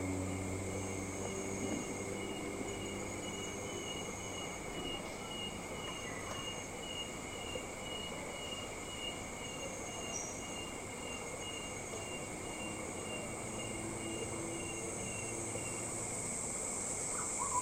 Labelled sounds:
Common Cicadabird (Edolisoma tenuirostre)
- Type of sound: song
- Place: Cassowary House, Kuranda, Queensland, Australia
- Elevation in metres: 360
- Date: 2016-03-29 16:00
- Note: This male was singing near our veranda, and the song here is a slightly slower more drawn -outversion of the usual rainforest song type here, quite different to the dry buzzy calls of Cicadabirds in the drier areas Taxonomic significance uncertain, but I have never heard this song in New Guinea